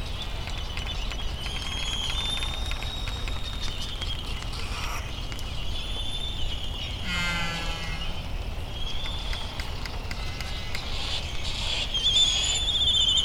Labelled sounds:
Laysan Albatross (Phoebastria immutabilis)